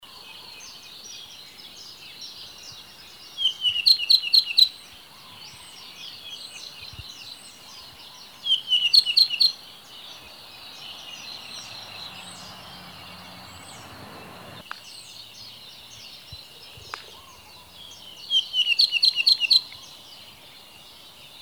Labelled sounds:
Apapane (Himatione sanguinea)
- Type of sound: song
- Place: Kilauea Lodge, Volcano NP, Hawai'i (Big Island), HA, United States
- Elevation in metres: 1150
- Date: 2007-03-24 06:15
- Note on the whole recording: Natural song, part of dawn chorus dominated by Apapane (an amazing aural experience!)